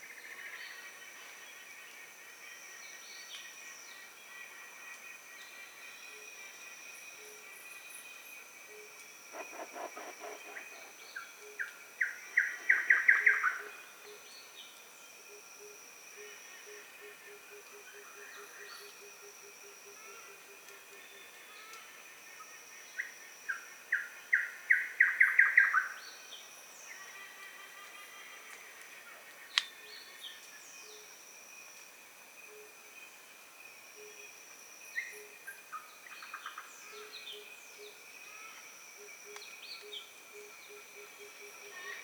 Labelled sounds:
Yellow-casqued Hornbill (Ceratogymna elata)